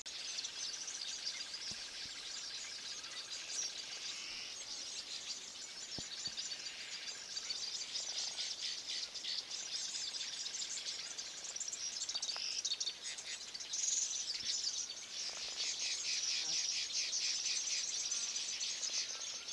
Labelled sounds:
Southern Red Bishop (Euplectes orix)